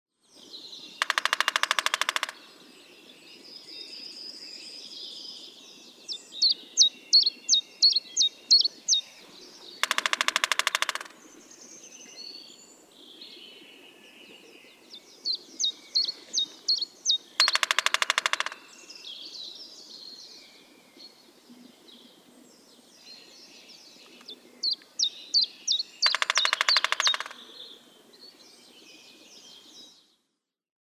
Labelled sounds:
Eurasian Three-toed Woodpecker (Picoides tridactylus)
- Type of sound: drumming
- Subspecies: alpinus
- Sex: male
- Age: adult
- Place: Vysoké Tatry, Poprad, Prešovský kraj, Slovakia
- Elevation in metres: 1300
- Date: 2017-05-06 16:00